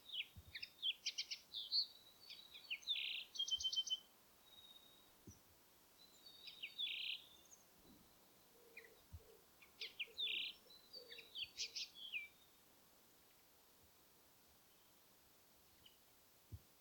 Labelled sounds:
Common Linnet (Linaria cannabina)
- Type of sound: song